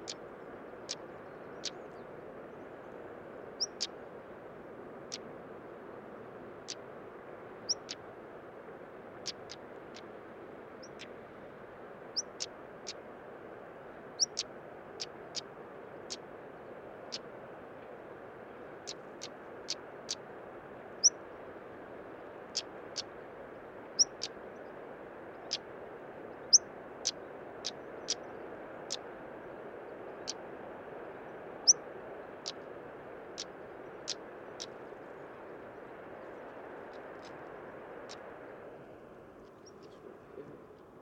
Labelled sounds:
European Stonechat (Saxicola rubicola)
- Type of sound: call